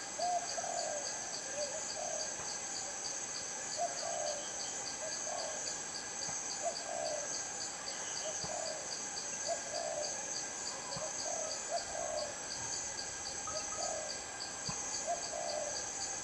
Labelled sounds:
Spotted Dove (Spilopelia chinensis)
- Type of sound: song